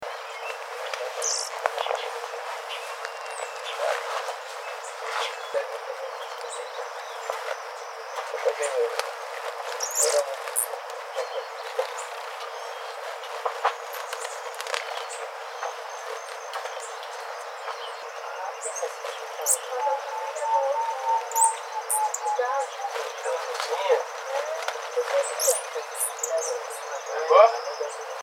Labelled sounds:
Velvet-purple Coronet (Boissonneaua jardini)
- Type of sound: call
- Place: Distrito Metropolitano de Quito, Pichincha, Ecuador
- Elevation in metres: 1900
- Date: 2014-07-08 10:00